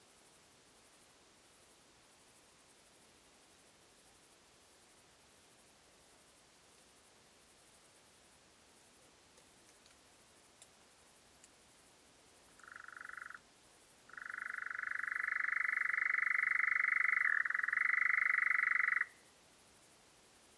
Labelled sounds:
European Nightjar (Caprimulgus europaeus)